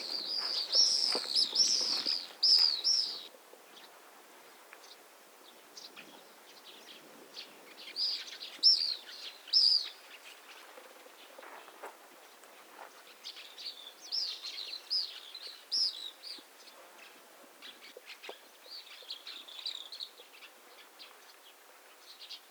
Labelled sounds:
Pacific Swift (Apus pacificus)
- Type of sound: call
- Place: Ikh Nart, Dalanjargalan, Dornogovi, Mongolia
- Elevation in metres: 1200
- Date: 2019-07-26 11:00